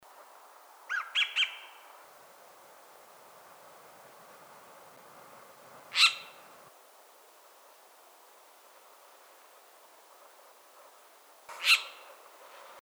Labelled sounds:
Siberian Jay (Perisoreus infaustus)
- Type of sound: call
- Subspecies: sibericus
- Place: Erdene, Ulaanbaatar (approx location), Mongolia
- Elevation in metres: 2000
- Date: 2019-05-21 09:29